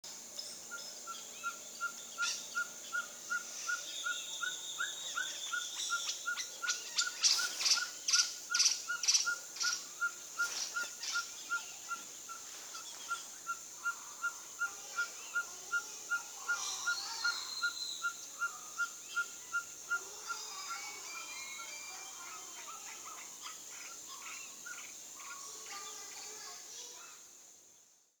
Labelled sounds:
Ferruginous Pygmy Owl (Glaucidium brasilianum)
- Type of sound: call
- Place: Col. Santa Monica, San Pedro Sula, Honduras
- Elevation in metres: 90
- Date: 2014-11-21 09:00